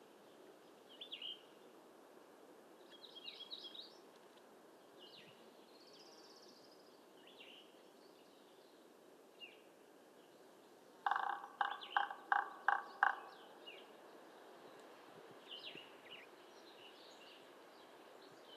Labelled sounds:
Williamson's Sapsucker (Sphyrapicus thyroideus)